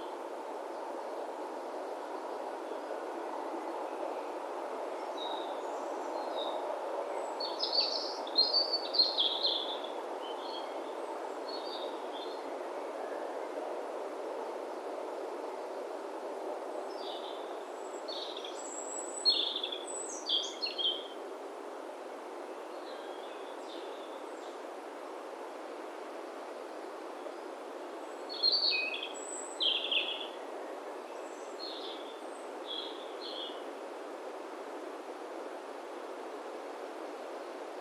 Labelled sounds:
European Robin (Erithacus rubecula)
- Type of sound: song